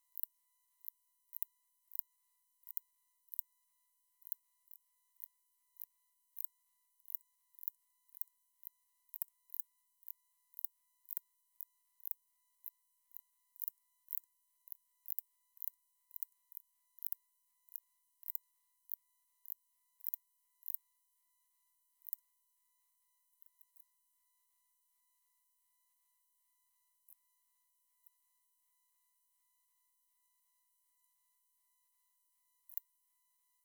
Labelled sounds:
Mediterranean Katydid (Phaneroptera nana)